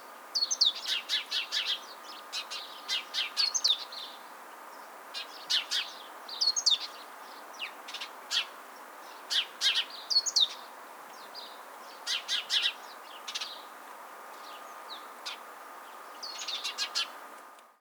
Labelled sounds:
Great Tit (Parus major)